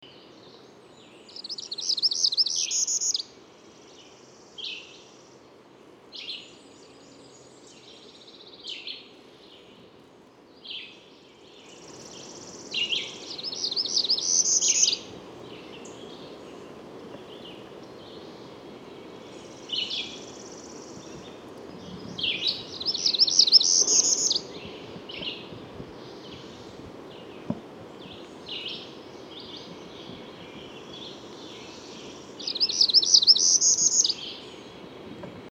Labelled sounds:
Northern Parula (Setophaga americana)
- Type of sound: song
- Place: Holly Springs, Marshall County, Mississippi, United States
- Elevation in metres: 150
- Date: 2016-04-17 10:30
- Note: heard low in understory. variant song